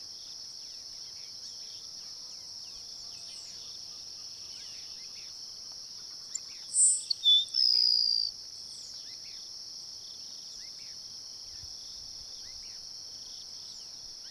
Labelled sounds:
Grassland Sparrow (Ammodramus humeralis)
- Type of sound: song